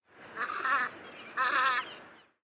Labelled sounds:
Velvet Scoter (Melanitta fusca)
- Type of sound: flight call
- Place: Norum, Robertsfors Ö, Robertsfors Municipality, Västerbottens län, Sweden
- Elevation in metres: 0
- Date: 2021-06-30 20:00